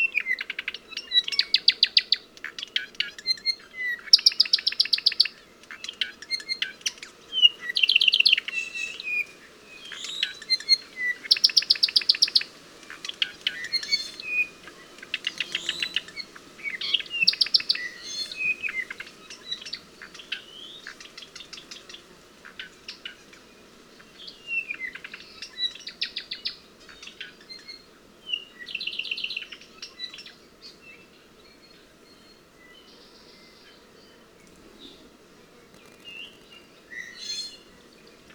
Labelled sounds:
Apapane (Himatione sanguinea)